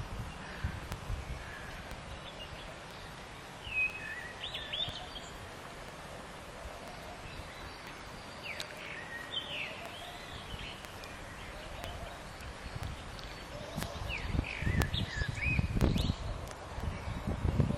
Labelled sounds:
Common Blackbird (Turdus merula)
- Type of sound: song